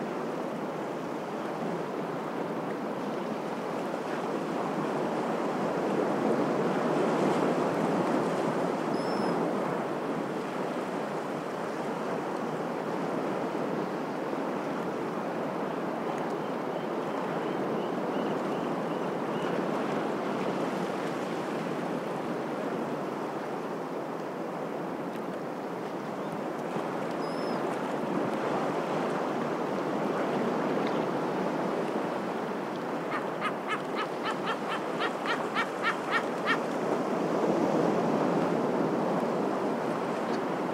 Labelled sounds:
Heermann's Gull (Larus heermanni)
- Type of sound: call